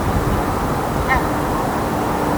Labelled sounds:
Barnacle Goose (Branta leucopsis)
- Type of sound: nocturnal flight call
- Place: Massena (near Villeneuve-d'Ascq), Nord, Hauts-de-France, France
- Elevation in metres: 30
- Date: 2022-03-19 00:34